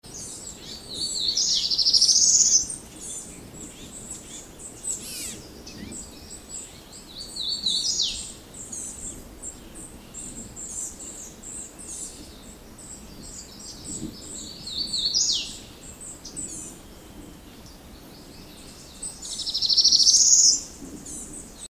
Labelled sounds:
Northern Parula (Setophaga americana)
- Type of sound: song
- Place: Bledsoe Forest Rd, Tennessee, United States
- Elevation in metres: 200
- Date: 2011-06-18